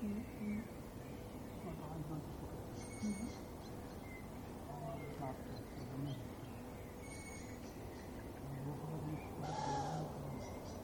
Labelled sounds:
Long-eared Owl (Asio otus)